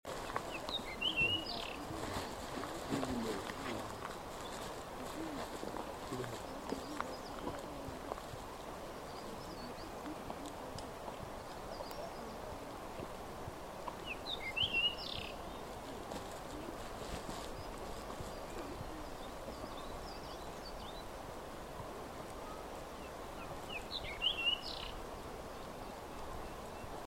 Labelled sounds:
Pied Bush Chat (Saxicola caprata)
- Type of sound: song
- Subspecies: wahgiensis
- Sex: male
- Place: Rondon Ridge, Mount Hagen, Dei District, Western Highlands Province, Papua New Guinea
- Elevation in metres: 1600
- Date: 2014-07-06 07:00
- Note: Wet and misty, this was about the only species singing; presumed to be wahgiensis by range